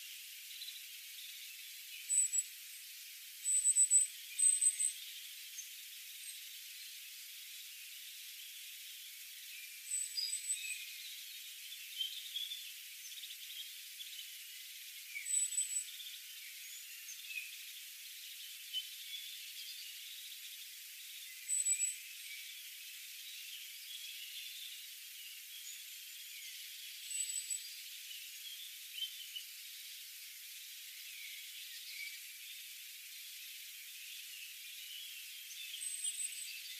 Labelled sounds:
Common Firecrest (Regulus ignicapilla)